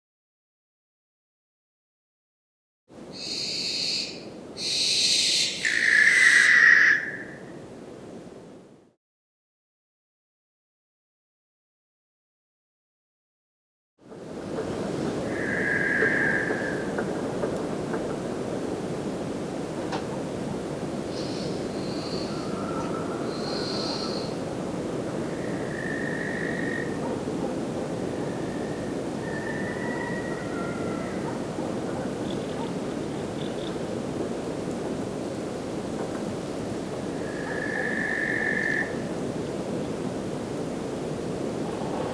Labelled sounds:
Western Barn Owl (Tyto alba)